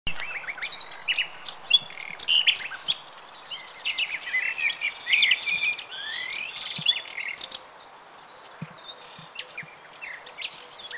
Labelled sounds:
Common Nightingale (Luscinia megarhynchos)
- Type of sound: song
- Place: Viersel, Antwerp, Flanders, Belgium
- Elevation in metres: 10
- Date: 2010-05-15 08:00